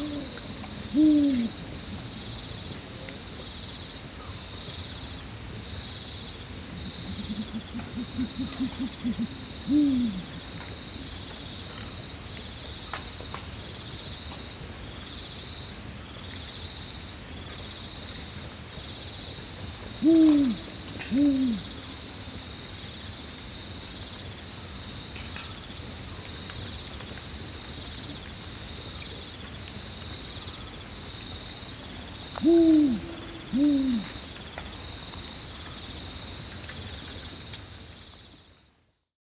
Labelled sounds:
Spotted Eagle-Owl (Bubo africanus)
- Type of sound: song